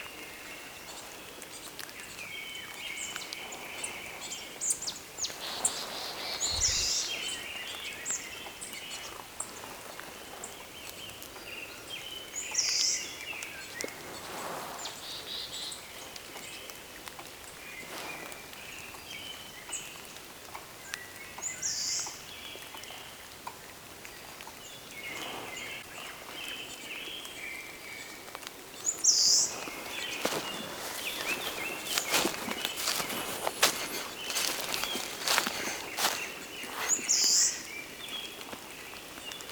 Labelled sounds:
Marsh Tit (Poecile palustris)
- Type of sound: call